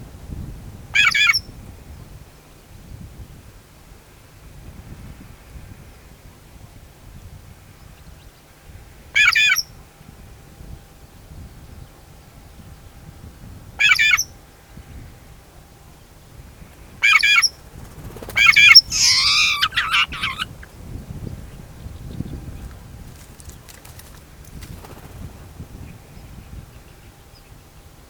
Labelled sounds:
Chinese Grey Shrike (Lanius sphenocercus)
- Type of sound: call